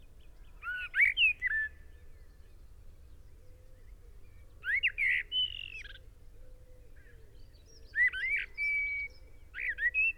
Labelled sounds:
Common Blackbird (Turdus merula)
- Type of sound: song